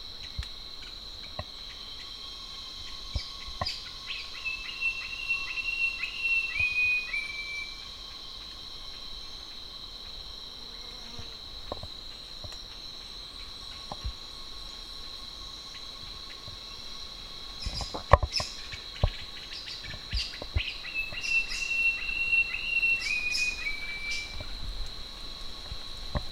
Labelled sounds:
Seram Golden Bulbul (Hypsipetes affinis)
- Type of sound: song